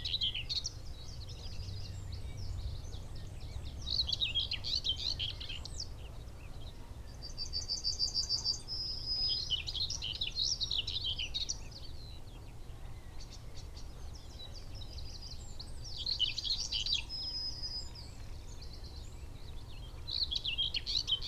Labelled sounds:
Common Chiffchaff (Phylloscopus collybita)